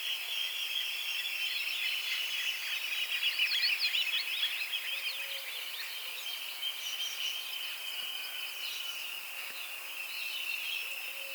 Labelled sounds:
Eurasian Oystercatcher (Haematopus ostralegus)